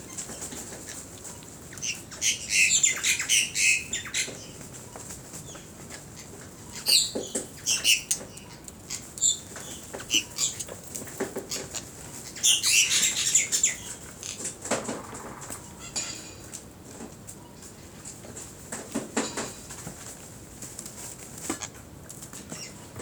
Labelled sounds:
Australian White Ibis (Threskiornis molucca)
- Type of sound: call